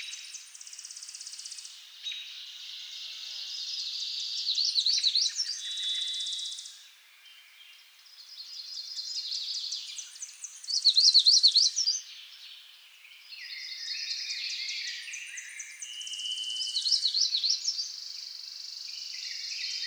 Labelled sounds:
Magnolia Warbler (Setophaga magnolia)
- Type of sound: song